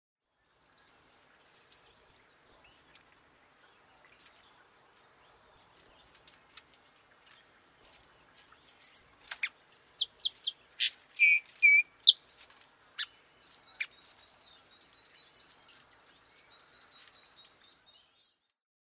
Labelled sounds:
Song Sparrow (Melospiza melodia)
- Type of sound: call, song
- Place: Otay Lakes, San Diego Co., California, United States
- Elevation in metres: 140
- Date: 2021-07-18 07:11